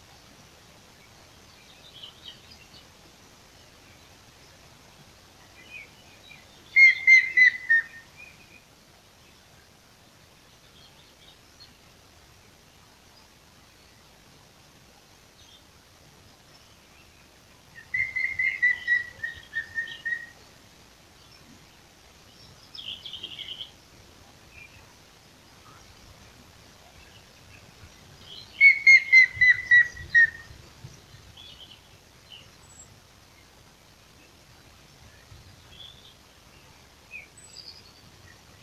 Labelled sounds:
Grey-headed Woodpecker (Picus canus)